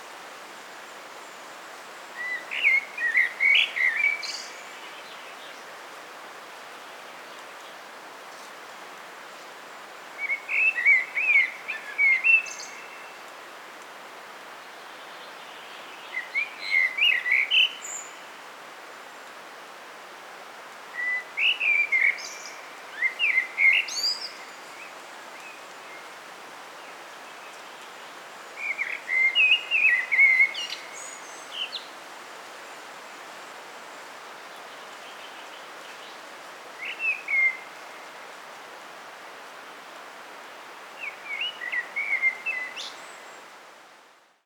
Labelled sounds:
Common Blackbird (Turdus merula)
- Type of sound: song